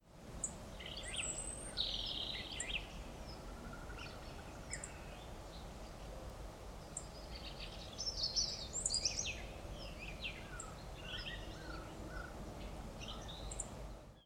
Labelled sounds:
Rustic Bunting (Emberiza rustica)
- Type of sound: call
- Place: Skärjavan, Rönnholm, Nordmaling Municipality, Västerbottens län, Sweden
- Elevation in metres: 10
- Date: 2020-05-06 10:00